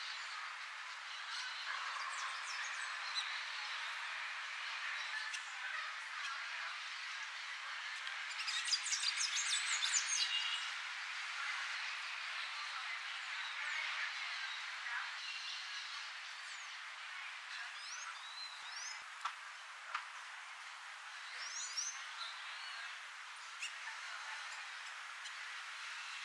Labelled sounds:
Palm Tanager (Thraupis palmarum)
- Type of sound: call, song
- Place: Universidad del Sinú, Montería, Córdoba, Colombia
- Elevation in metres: 20
- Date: 2016-05-05 16:30
- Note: Multiple birds foraging in a palm tree on university campus. Recording edited for clarity